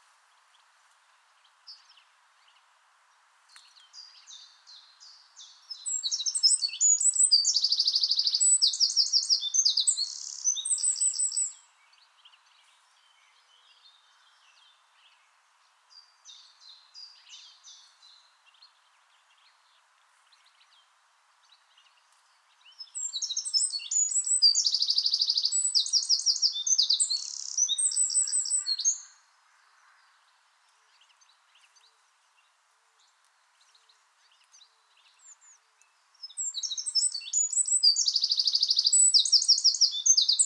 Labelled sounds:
Eurasian Wren (Troglodytes troglodytes)
- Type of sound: song